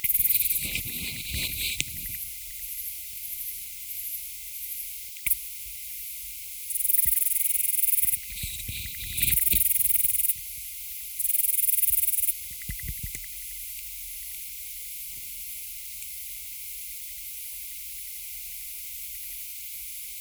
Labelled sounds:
Dunsborough Requena (Requena kurarda)
- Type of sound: calling song
- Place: West Pemberton (Gloucester Tree Motel), Australia
- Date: 1989-04-10